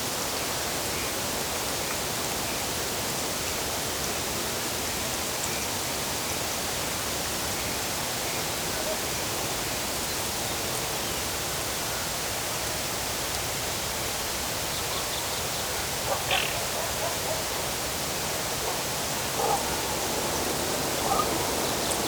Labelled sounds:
Baillon's Crake (Zapornia pusilla)